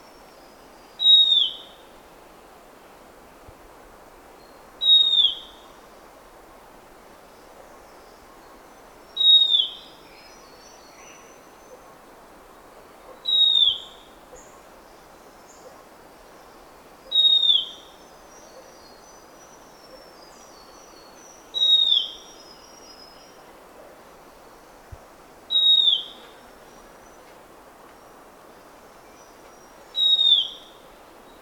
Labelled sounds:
Long-billed Wren-Babbler (Napothera malacoptila)
- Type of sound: song